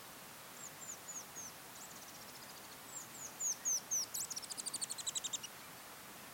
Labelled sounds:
Bronze-tailed Thornbill (Chalcostigma heteropogon)
- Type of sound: flight call, song
- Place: Belén, Boyacá, Colombia
- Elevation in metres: 3700
- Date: 2019-03-16 06:15
- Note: Flight calls from two individuals fighting